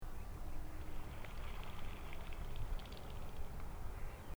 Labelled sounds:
Smew (Mergellus albellus)
- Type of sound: wingbeats
- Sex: female, male
- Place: Great Britain (near Caldecott), Leicestershire, England, United Kingdom
- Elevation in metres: 70
- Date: 2021-01-27 11:00
- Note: Wingbeats from two males and female taking off (males chasing female)